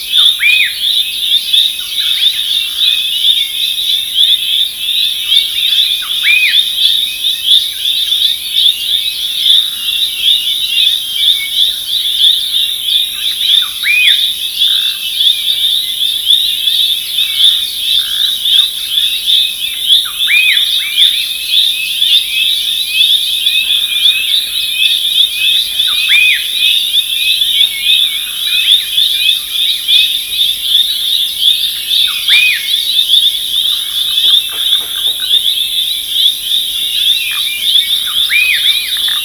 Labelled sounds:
Yellow-throated Greenbul (Arizelocichla chlorigula)
- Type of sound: song
- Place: Chervemba-area_unspecified_meters, Ndundulu Forest, Udzungwa Mts, Tanzania
- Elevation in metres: 2130
- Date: 1991-12-05 05:41